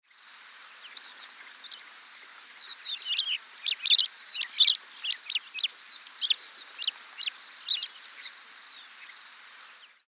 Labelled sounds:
Red-capped Lark (Calandrella cinerea)
- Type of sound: flight call
- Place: Chikuni, Bangweulu, Zambia
- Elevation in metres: 1200
- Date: 2020-07-22